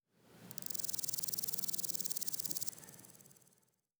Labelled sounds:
Woodland Grasshopper (Omocestus rufipes)
- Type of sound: calling song
- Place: Cordes-sur-Ciel, Tarn, Occitanie, France
- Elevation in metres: 180
- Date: 2022-11-12 14:50